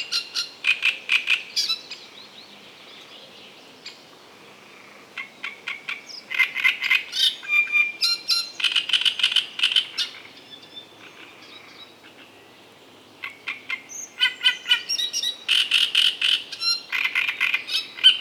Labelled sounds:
Great Reed Warbler (Acrocephalus arundinaceus)
- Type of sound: song